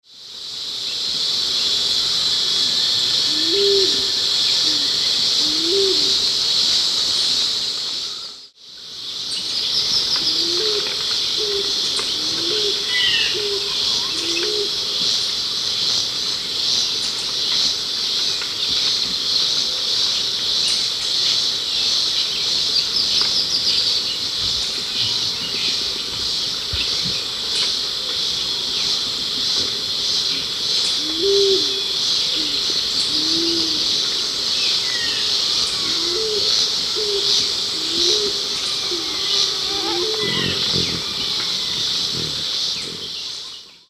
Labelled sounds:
Scaled Pigeon (Patagioenas speciosa)
- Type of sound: song
- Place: Esmeraldas: El Encanto Reserve, Río Cayapas, Ecuador
- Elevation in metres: 15
- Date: 1996-04-08 09:15